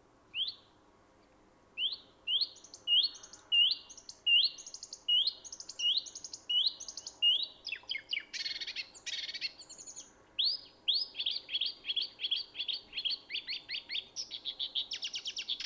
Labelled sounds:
Marsh Warbler (Acrocephalus palustris)
- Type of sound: song